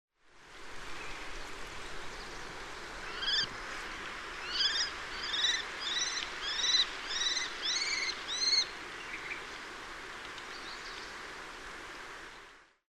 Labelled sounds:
Common Kestrel (Falco tinnunculus)
- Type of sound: call
- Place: Ayn Hamran, Dhofar Governorate, Oman
- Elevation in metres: 110
- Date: 2023-01-25 09:30